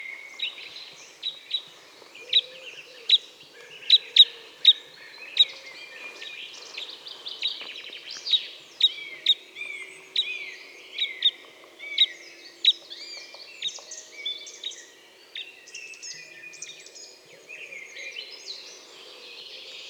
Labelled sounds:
Red Crossbill (Loxia curvirostra)
- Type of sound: flight call
- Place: Grande-Rivière Château, Jura, Bourgogne-Franche-Comté, France
- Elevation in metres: 1100
- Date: 2021-04-05 07:00